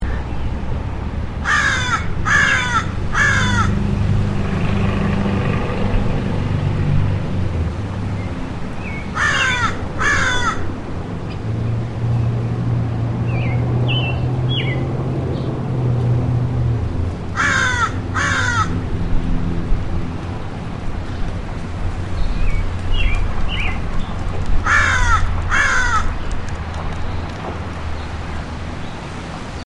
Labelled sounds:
American Crow (Corvus brachyrhynchos)
- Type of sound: call
- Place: 7th and Pleasant Streets, Boulder, Colorado, United States
- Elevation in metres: 1661
- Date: 2012-06-13 17:10
- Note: more cawing notes from same bird as in XC104834 but in a more agitated intonation. , delivered from perch on tree near street in urban area as in previous recording, but facing away. close range